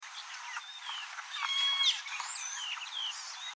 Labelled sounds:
Golden-tailed Woodpecker (Campethera abingoni)
- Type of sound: call
- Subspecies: kavirondensis
- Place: Lolgorien Woodlands, Kenya
- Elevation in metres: 1600
- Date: 2016-10-31 16:00